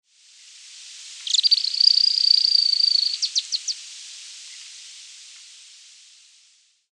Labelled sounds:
Buff-winged Cinclodes (Cinclodes fuscus)
- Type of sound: song
- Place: PN Puyehue, X Region, Chile
- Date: 1999-11-11